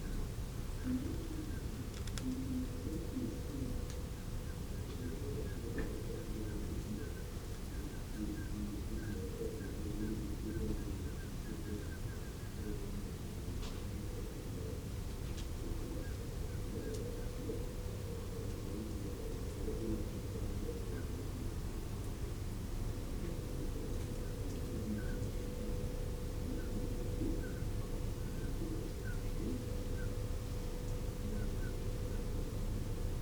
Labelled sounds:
Common Scoter (Melanitta nigra)
- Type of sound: nocturnal flight call
- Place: Neu Wulmstorf (Harburg, Niedersachsen), Germany
- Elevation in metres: 10
- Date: 2020-08-31 00:35